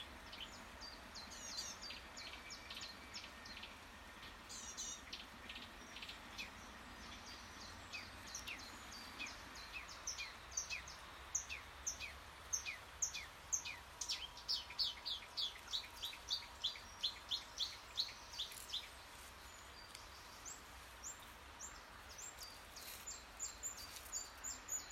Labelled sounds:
Marsh Warbler (Acrocephalus palustris)